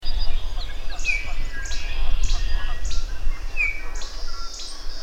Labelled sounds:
Baltimore Oriole (Icterus galbula)
- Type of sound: call
- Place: 3 km south of Fishing Lake, SK, Canada
- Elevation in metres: 3
- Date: 2013-05-21 06:53